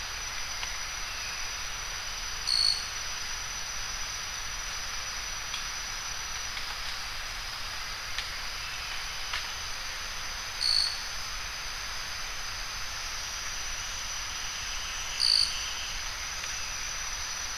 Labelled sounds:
Short-tailed Pygmy Tyrant (Myiornis ecaudatus)